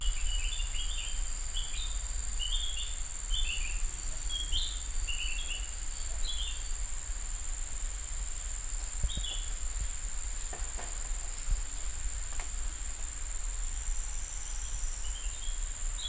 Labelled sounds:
Spectacled Bulbul (Ixodia erythropthalmos)
- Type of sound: song
- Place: Planted Forests Zone, Wildlife Buffer, Sarawak, Malaysia
- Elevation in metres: 91
- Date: 2011-04-01 13:00